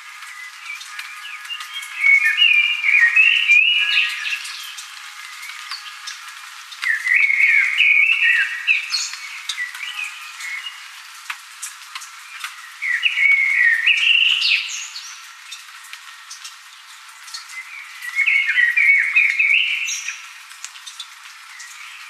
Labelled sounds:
Common Blackbird (Turdus merula)
- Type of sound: song